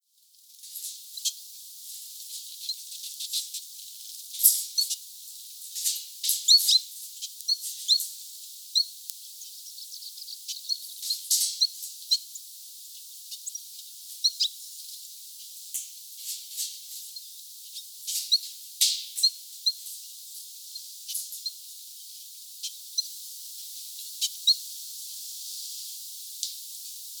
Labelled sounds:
Hooded Siskin (Spinus magellanicus)
- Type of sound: begging call, call
- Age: juvenile
- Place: Putre, Chile
- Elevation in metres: 3500
- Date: 2019-08-03 17:00